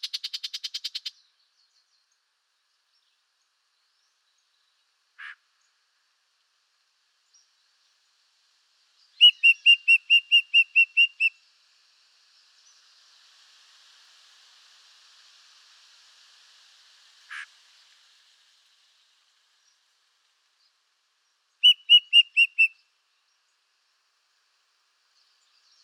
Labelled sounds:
Yellow-breasted Chat (Icteria virens)
- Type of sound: song